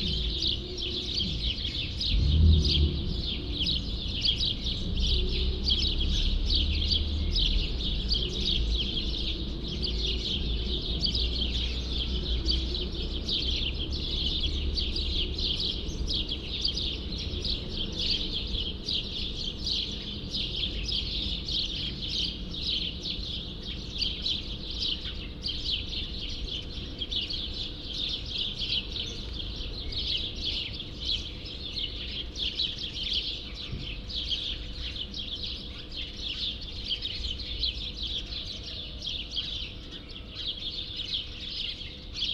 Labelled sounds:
House Sparrow (Passer domesticus)
- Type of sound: song